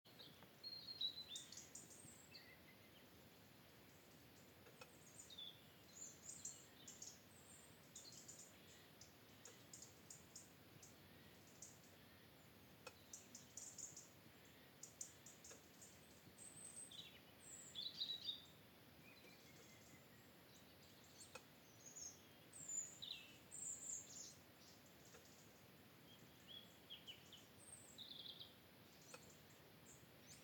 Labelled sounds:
European Robin (Erithacus rubecula)
- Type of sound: call, song
- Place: Jannia di San Giovanni in Fiore (CS), Italy
- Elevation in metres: 516
- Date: 2023-11-14 15:13